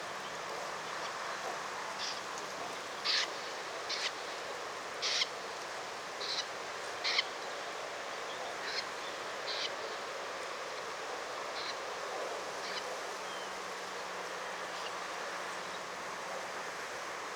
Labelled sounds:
Common Snipe (Gallinago gallinago)
- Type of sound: flight call
- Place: Gif-sur-Yvette, Essonne, Île-de-France, France
- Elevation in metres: 70
- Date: 2020-02-23 19:00